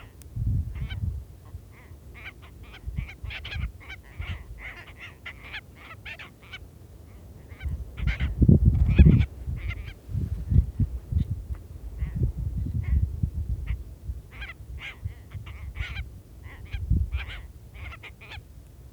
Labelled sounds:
Red-tailed Tropicbird (Phaethon rubricauda)
- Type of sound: flight call
- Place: Nosy Ve, Madagascar
- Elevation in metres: 10
- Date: 2018-10-24 12:26